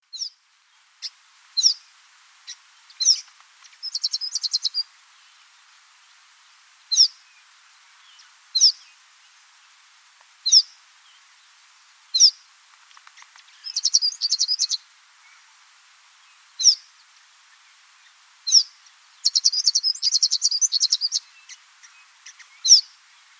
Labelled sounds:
Greater Double-collared Sunbird (Cinnyris afer)
- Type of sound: call, song
- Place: Bathurst, Eastern Cape, South Africa
- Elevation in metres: 240
- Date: 2016-06-25 10:21